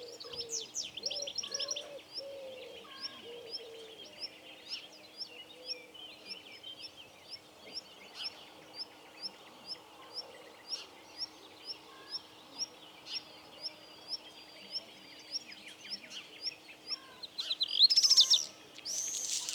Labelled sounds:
Black Redstart (Phoenicurus ochruros)
- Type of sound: song